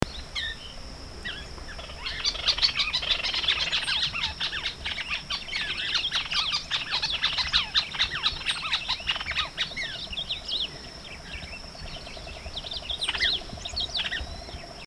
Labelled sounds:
Suiriri Flycatcher (Suiriri suiriri)
- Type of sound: song
- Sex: female, male
- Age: adult
- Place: Pompéu, Minas Gerais, Brazil
- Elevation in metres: 650
- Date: 2022-03-05 07:00